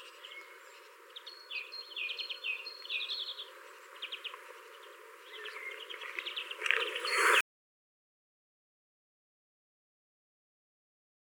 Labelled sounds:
European Greenfinch (Chloris chloris)